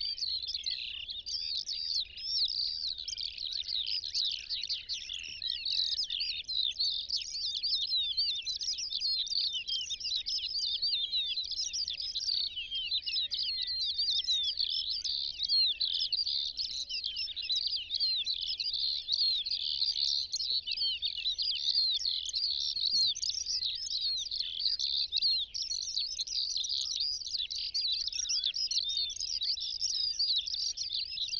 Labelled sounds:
Eurasian Skylark (Alauda arvensis)
- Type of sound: song